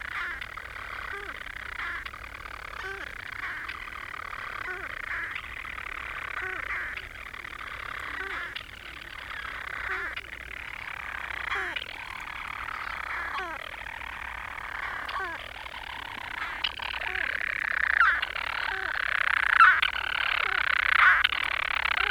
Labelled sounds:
European Storm Petrel (Hydrobates pelagicus)